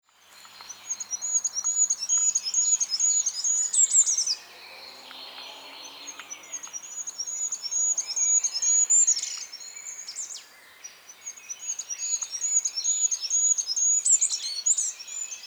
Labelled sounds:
Goldcrest (Regulus regulus)
- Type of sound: song
- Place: Naturpark Stromberg-Heuchelberg, Baden-Württemberg, Germany
- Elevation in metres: 420
- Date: 2015-04-15